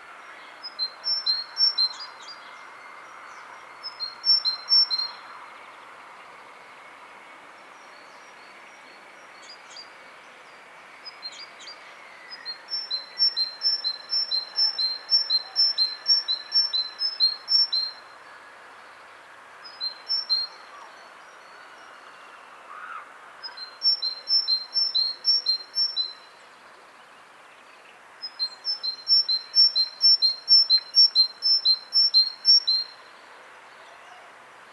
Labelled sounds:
Great Tit (Parus major)
- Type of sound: song